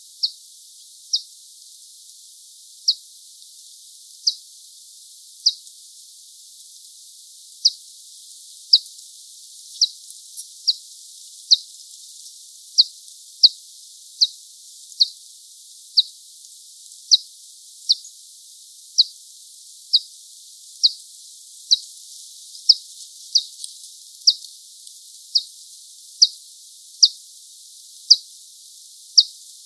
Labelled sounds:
Rufous-collared Sparrow (Zonotrichia capensis)
- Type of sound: call